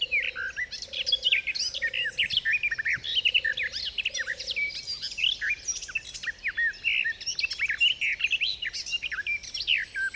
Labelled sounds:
Garden Warbler (Sylvia borin)
- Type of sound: song